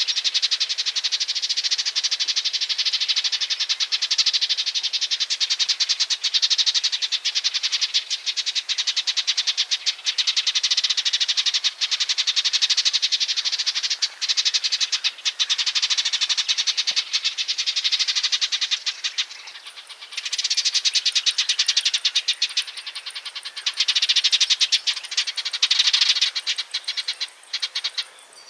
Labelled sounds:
Melodious Warbler (Hippolais polyglotta)
- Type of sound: alarm call